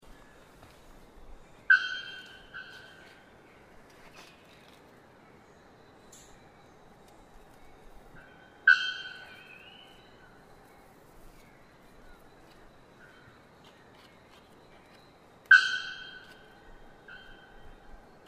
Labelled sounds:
Bare-throated Bellbird (Procnias nudicollis)
- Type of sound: song
- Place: Brasil/RJ/Angra dos Reis/Ilha grande/redes ECOAVES, Brazil
- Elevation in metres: 220
- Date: 2012-07-14 07:10